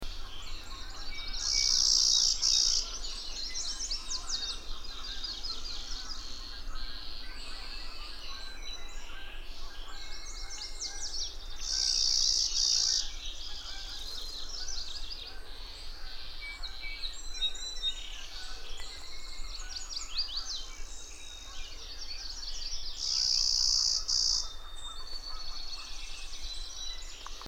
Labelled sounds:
Clay-colored Sparrow (Spizella pallida)
- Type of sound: song
- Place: 3 km south of Fishing Lake, SK, Canada
- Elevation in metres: 3
- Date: 2013-05-16 08:12